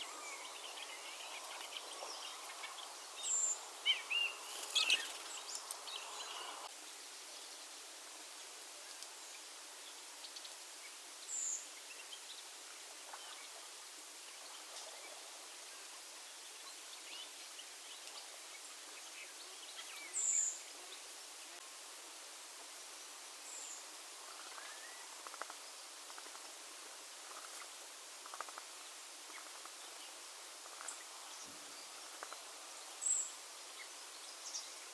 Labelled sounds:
Redwing (Turdus iliacus)
- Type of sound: call